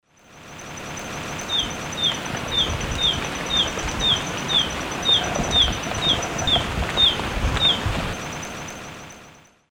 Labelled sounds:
Golden-faced Tyrannulet (Zimmerius chrysops)
- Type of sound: call
- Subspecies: chrysops
- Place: Napo: Tena, Ecuador
- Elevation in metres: 500